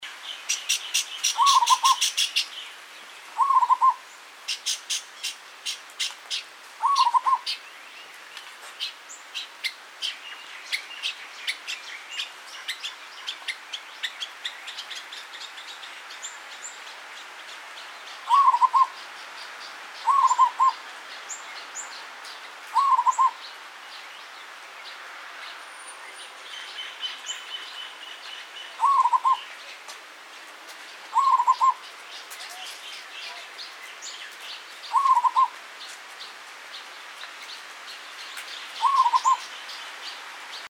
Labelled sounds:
Zebra Dove (Geopelia striata)
- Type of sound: song
- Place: Waikoloa Village, Big Island, Hawaii, United States
- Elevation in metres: 20
- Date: 2014-04-11 17:30
- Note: Natural song from a bird perched 3m up in exotic leguminous tree in parkinglot of resort hotel complex